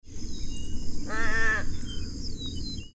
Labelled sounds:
Tricolored Heron (Egretta tricolor)
- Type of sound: call
- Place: Ochopee, Collier County, Florida, United States
- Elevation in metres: 0
- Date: 2022-02-26 08:30